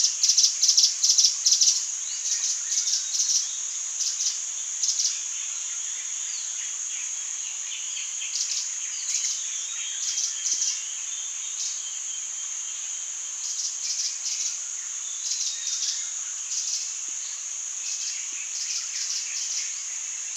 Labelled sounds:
Black-faced Rufous Warbler (Bathmocercus rufus)
- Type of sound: song